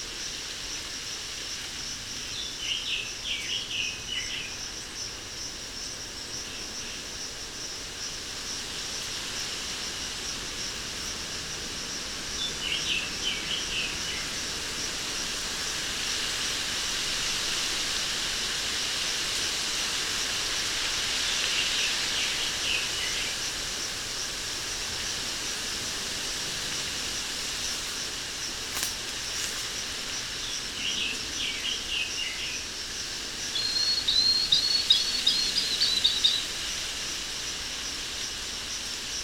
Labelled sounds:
Northern Beardless Tyrannulet (Camptostoma imberbe)
- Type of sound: song